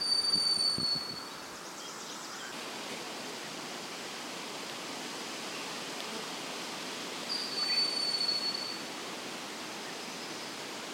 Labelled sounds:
Broad-winged Hawk (Buteo platypterus)
- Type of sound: call